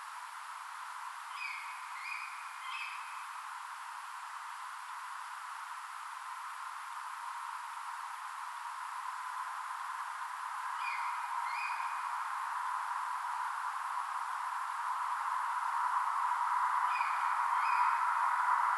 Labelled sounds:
Tawny Owl (Strix aluco)
- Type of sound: call